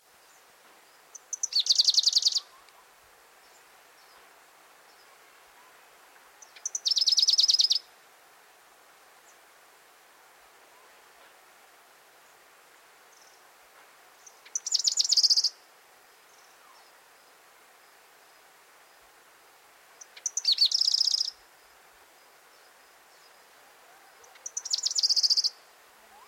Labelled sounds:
Yellow-streaked Warbler (Phylloscopus armandii)
- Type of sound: song
- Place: Qinghai; Nanqian Forest, China
- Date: 2005-06-11
- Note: Previously published on AVoCet as AV4288. Certainty: not specifically indicated; recordist normally sees birds recorded and indicates if any question. GPS: Threatened Birds of Asia. high-pass filter